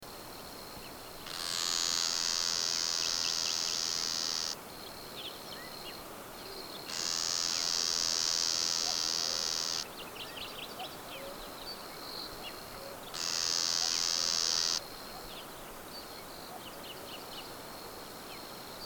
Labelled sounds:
Chinese Bush Warbler (Locustella tacsanowskia)
- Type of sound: song
- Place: Mungunmorit, Töv (not exact location), Mongolia
- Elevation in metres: 1600
- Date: 2017-06-08 04:29